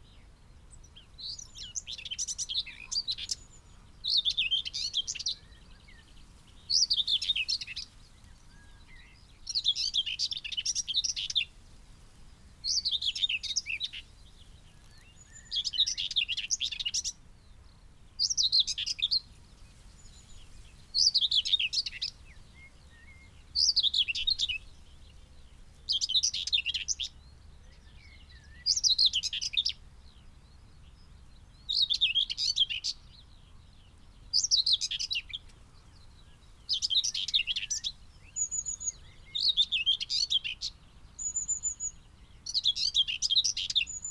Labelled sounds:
Common Whitethroat (Curruca communis)
- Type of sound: song